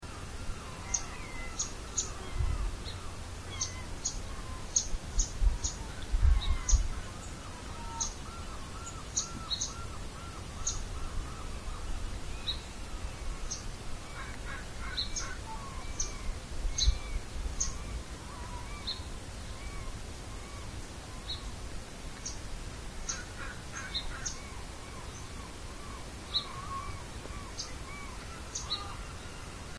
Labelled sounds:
American Yellow Warbler (Setophaga aestiva)
- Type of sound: alarm call
- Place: Oak Bay, British Columbia, Canada
- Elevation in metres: 0
- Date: 2015-08-24 7:53